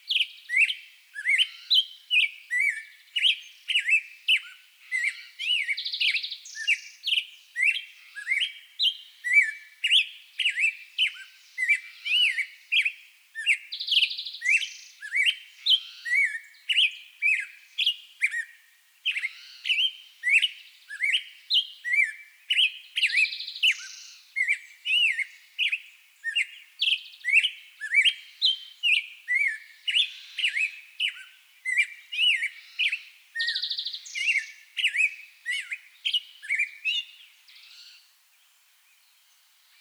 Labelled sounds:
Black-headed Grosbeak (Pheucticus melanocephalus)
- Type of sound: dawn song